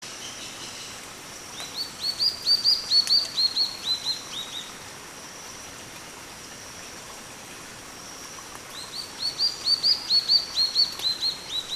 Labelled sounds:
Spot-backed Antbird (Hylophylax naevius)
- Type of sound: song
- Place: Reserva Natural La Isla Escondida, Orito, Putumayo, Colombia
- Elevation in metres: 850
- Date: 2016-07-26 07:00